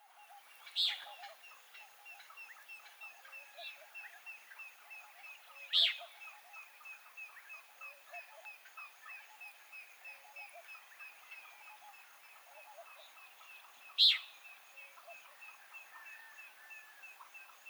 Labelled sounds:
Bronze-tailed Starling (Lamprotornis chalcurus)
- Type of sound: call
- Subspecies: chalcurus
- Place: Sandicoly (est), Fatick, Senegal
- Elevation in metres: 10
- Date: 2017-11-26 08:00
- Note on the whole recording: Seen poorly, id not 100%. Lesser Blue-eared Starling also present